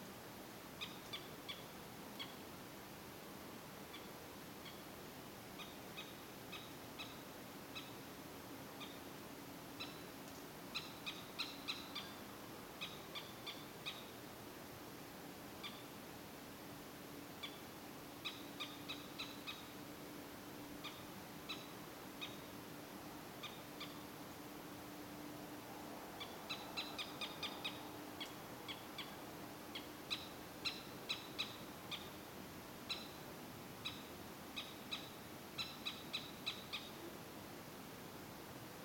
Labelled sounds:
Little Owl (Athene noctua)
- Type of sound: call